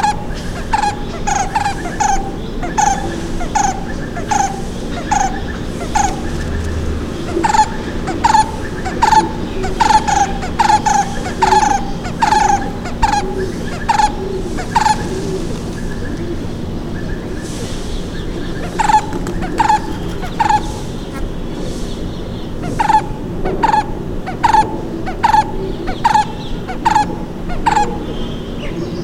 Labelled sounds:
Brown-headed Barbet (Psilopogon zeylanicus)
- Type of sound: song